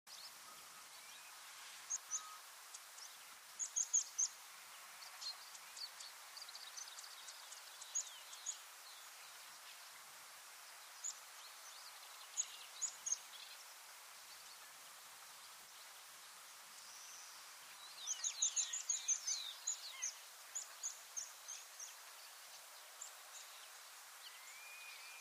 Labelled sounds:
Meadow Pipit (Anthus pratensis)
- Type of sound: call, flight call
- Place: corredor del guadaíra, sevilla, andalucía, Spain
- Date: 2015-11-20